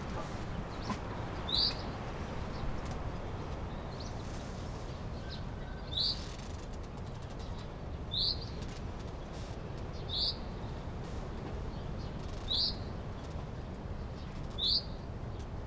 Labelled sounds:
Common Chaffinch (Fringilla coelebs)
- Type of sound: call